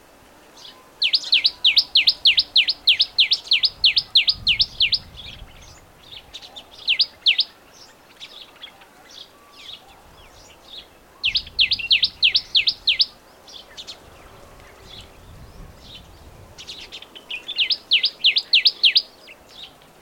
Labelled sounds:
Common Tailorbird (Orthotomus sutorius)
- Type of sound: song
- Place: Virani, Kutch, Gujarat, India
- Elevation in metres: 110
- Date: 2012-02-20 14:00